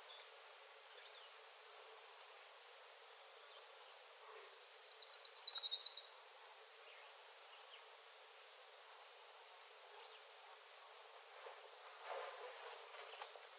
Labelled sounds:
Colima Warbler (Leiothlypis crissalis)
- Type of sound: song